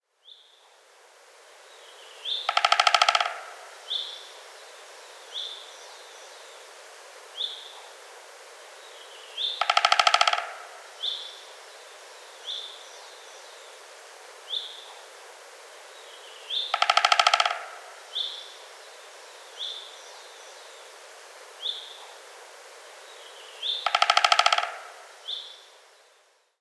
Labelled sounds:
Eurasian Three-toed Woodpecker (Picoides tridactylus)
- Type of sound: drumming
- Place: Tromsdalen, Verdal, Nord-Trøndelag, Norway
- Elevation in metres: 260
- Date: 2015-05-18 06:00
- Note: "looped"